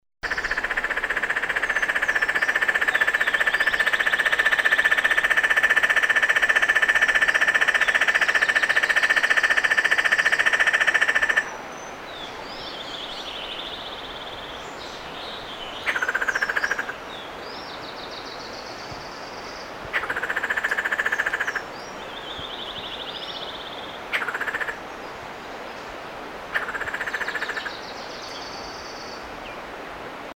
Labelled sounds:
Red-fronted Coua (Coua reynaudii)
- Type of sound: call
- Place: Ranomafana trail, Ranomafana NP, Fianarantsoa Prov., Madagascar
- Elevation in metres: 920
- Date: 2010-11-13 05:52